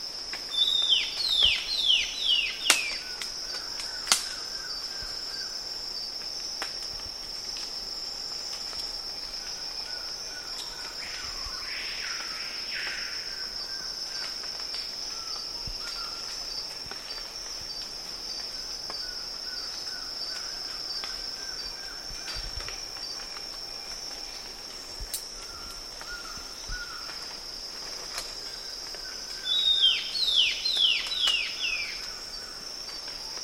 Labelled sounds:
White-breasted Antbird (Rhegmatorhina hoffmannsi)
- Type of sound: song
- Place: Colniza, Mato Grosso, Brazil
- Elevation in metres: 110
- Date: 2016-06-30 07:00
- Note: Amazon Moist Forest